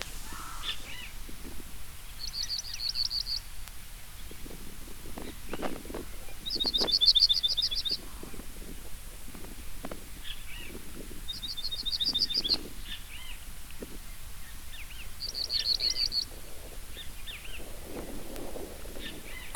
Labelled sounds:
Rock Wren (Salpinctes obsoletus)
- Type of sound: song